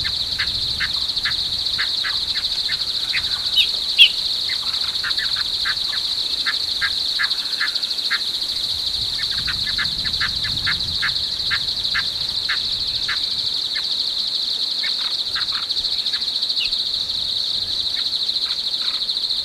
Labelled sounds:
Tanzanian Illadopsis (Illadopsis distans)